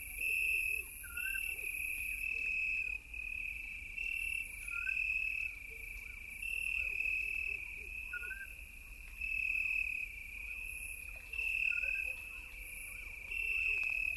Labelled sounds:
Eurasian Scops Owl (Otus scops)
- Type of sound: song